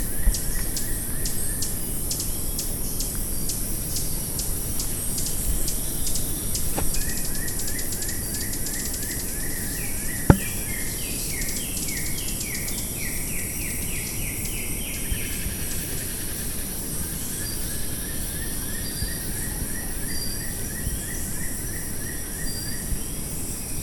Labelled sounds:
Black-throated Brilliant (Heliodoxa schreibersii)
- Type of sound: song
- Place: Reserva Natural La Isla Escondida, Orito, Putumayo, Colombia
- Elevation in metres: 850
- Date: 2020-01-21 06:30